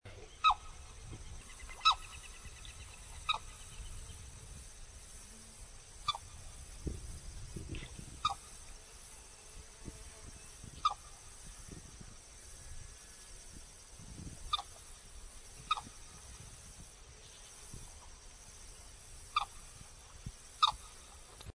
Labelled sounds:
Limpkin (Aramus guarauna)
- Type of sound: call
- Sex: female, male
- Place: Estancia S. Juan Poriahu, Corrientes -27.42, -57.11, Argentina
- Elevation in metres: 70
- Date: 1998-04-02 07:30
- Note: Repeated short calls of one limpkin in marsh vegetation